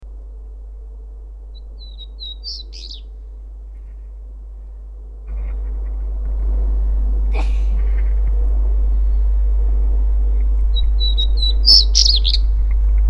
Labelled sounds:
White-bellied Redstart (Luscinia phaenicuroides)
- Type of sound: song
- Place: Ganggongling Pass, Jiuzhaigou-Songpan highway, Sichuan, China
- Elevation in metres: 3000
- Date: 2012-05-26 10:30
- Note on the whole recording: This bird was in female plumage with some blue, suggesting an immature male. Seen well